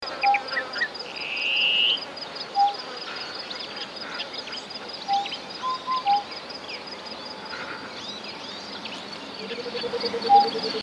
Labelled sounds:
Tropical Boubou (Laniarius major)
- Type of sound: song
- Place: PDs Patch, W of Arusha, Arusha Region, Tanzania
- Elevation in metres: 1400
- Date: 2017-11-07 08:19